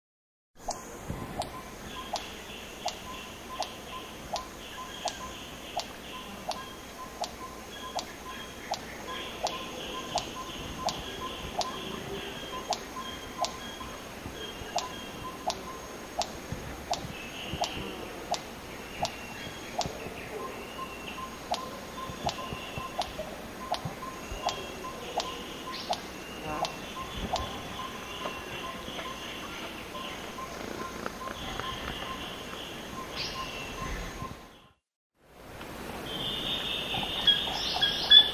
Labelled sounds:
Chestnut Wattle-eye (Platysteira castanea)
- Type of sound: call, song
- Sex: female, male
- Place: Kakamega Forest Reserve, Kenya
- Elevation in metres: 1600
- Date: 1990-11-26 16:40
- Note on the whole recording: The male was interacting with what looked like two females